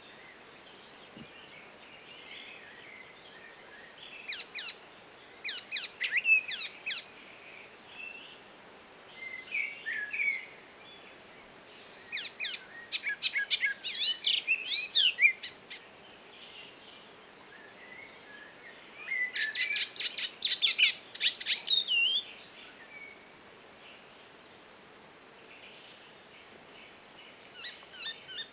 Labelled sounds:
Icterine Warbler (Hippolais icterina)
- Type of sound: song